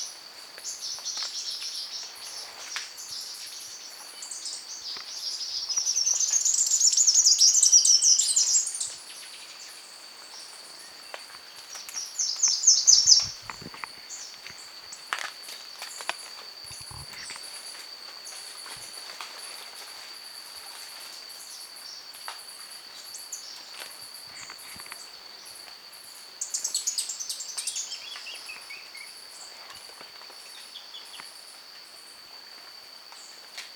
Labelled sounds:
Three-striped Warbler (Basileuterus tristriatus)